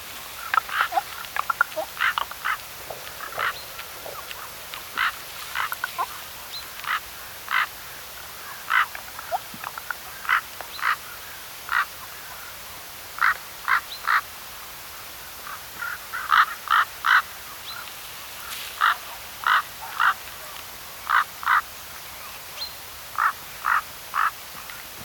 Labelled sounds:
Northern Raven (Corvus corax)
- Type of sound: call, flight call
- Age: adult
- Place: Bratina, Općina Pisarovina, Zagreb County, Croatia
- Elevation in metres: 120
- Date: 2024-01-27 09:30